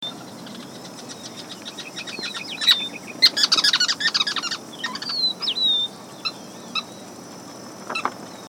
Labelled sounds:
Sociable Weaver (Philetairus socius)
- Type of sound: call
- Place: Benfontijn Gamereserve, Lejweleputswa, Free State, South Africa
- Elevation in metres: 1200
- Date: 2013-01-18